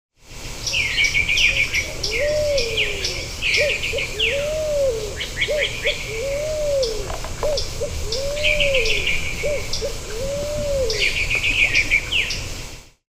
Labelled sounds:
Pale-vented Pigeon (Patagioenas cayennensis)
- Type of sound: song
- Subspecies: pallidicrissa
- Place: Ibagué, Tolima, Colombia
- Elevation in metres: 1000
- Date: 2016-07-29 10:03